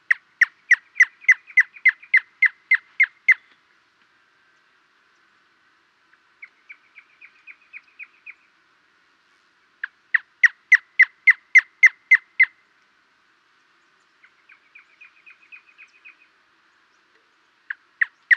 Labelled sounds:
Sandy Gallito (Teledromas fuscus)
- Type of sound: song